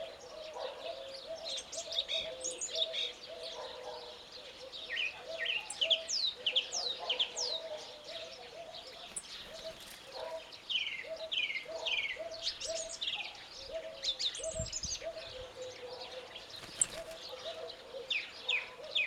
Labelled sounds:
Song Thrush (Turdus philomelos)
- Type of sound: song